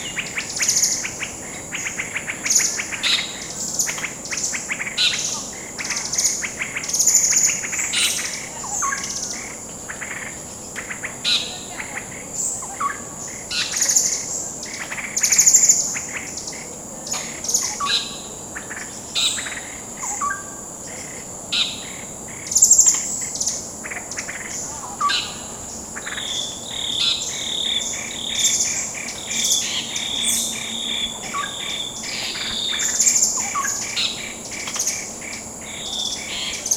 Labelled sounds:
Olive-winged Bulbul (Pycnonotus plumosus)
- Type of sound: call
- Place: Dairy Farm Nature Park, Singapore
- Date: 2021-07-15 09:38
- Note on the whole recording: A mob including at least four Olive-winged Bulbuls, a Straw-headed Bulbul, a Greater Racket-tailed Drongo and several Plantain Squirrel. Also present in the flock was a Dark-necked Tailorbird that did not seem to be participating in the mob